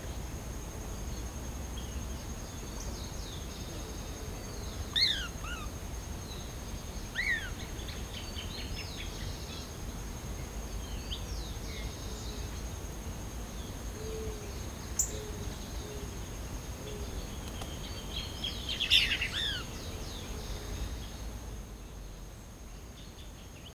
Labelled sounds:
Large Elaenia (Elaenia spectabilis)